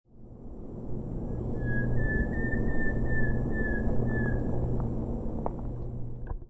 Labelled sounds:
Streak-chested Antpitta (Hylopezus perspicillatus)
- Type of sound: call, song
- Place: Carara NP, Puntarenas, Costa Rica
- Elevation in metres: -30
- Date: 2014-04-26 14:50
- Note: Audio edited, added filter, and adjusted mid and high to rid of non wanted noise. NO play back used. This is a short recording